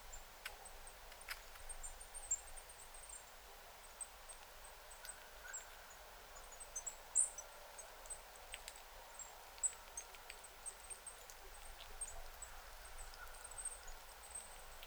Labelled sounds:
Goldcrest (Regulus regulus)
- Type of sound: call